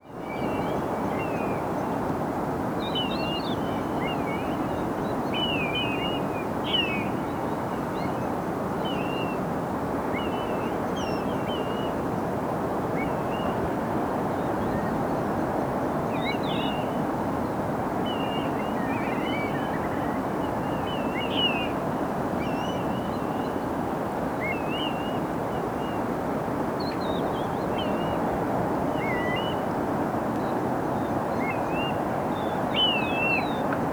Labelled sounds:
Grey Plover (Pluvialis squatarola)
- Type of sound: call
- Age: adult
- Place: Torre D'Aires, Luz de Tavira, Tavira, Faro District, Portugal
- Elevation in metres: 0
- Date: 2024-01-25 17:59